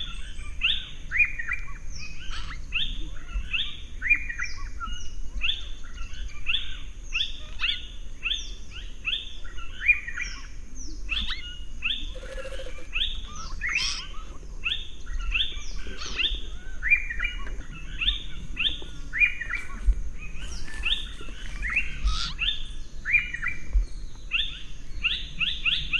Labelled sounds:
Yellow-browed Bulbul (Acritillas indica)
- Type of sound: call